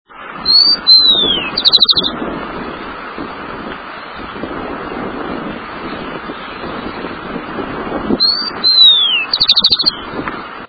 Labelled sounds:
Rufous-collared Sparrow (Zonotrichia capensis)
- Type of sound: song
- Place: Tunja, Boyaca, Colombia
- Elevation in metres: 2700
- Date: 2008-06-30 10:00